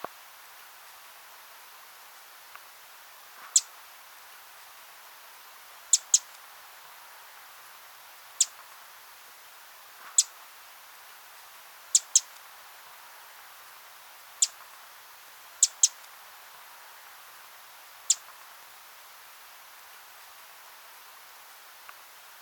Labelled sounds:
Pacific Wren (Troglodytes pacificus)
- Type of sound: call
- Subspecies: pacificus
- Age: adult
- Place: Swan Lake, Victoria, Vancouver Island, BC, Canada
- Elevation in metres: 10
- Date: 2022-03-04 18:00
- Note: Single individual calling from dense bushes on southern side of Swan Lake Nature Sanctuary